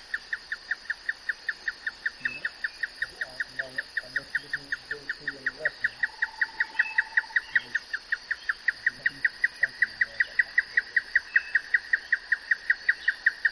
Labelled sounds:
Fagerskjeggfugl (Megalaima eximia)
- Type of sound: song